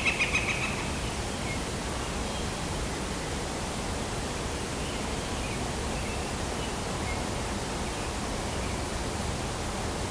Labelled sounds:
Pileated Woodpecker (Dryocopus pileatus)